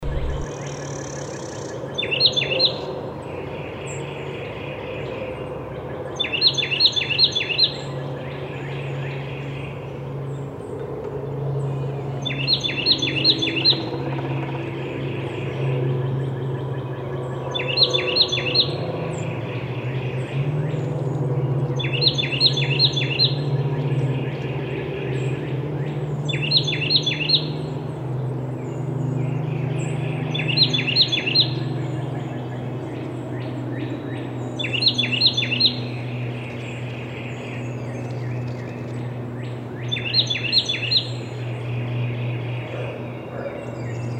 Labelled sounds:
Carolina Wren (Thryothorus ludovicianus)
- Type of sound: call, song
- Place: Oxford, Lafayette County, Mississippi, United States
- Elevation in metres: 160
- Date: 2016-03-26 07:30
- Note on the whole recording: Natural sound. The bird was singing in the forest understory ~20m away. 29-acre estate centrally located in Oxford, MS consisting of antebellum home surrounded by lawns and adjacent forest. Privet hedges and small thickets divide the grounds into distinct lawn units. Bordered on all sides by mature oak-hickory forest. Forest edge consists of oak spp, hickory spp, red cedar, mulberry, with understory along the edge dominated by privet (Ligustrum sp.). Grounds around the house include isolated trees and manicured hedges. A path from the end of the parking area leads northward ~1 km through the forest to the northern edge of the property abutting the University of Mississippi campus Edited in Adobe Audition. Butterworth high-pass filter, order 3, cutoff frequency 100 Hz Fostex FR-2 digital recorder with Sennheiser microphone and Telinga pro 22" parabolic reflector